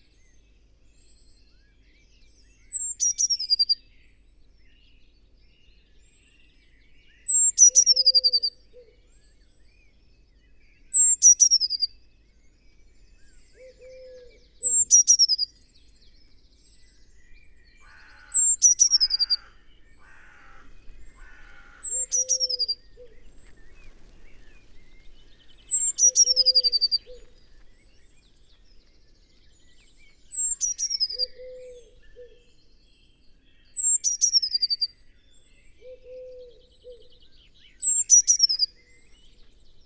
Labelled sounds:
Eurasian Blue Tit (Cyanistes caeruleus)